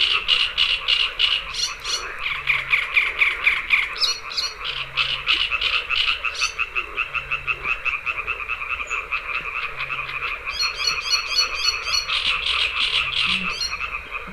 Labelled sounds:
Great Reed Warbler (Acrocephalus arundinaceus)
- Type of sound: song